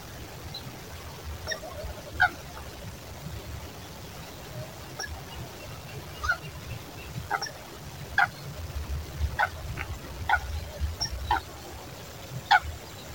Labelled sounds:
Eurasian Coot (Fulica atra)
- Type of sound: call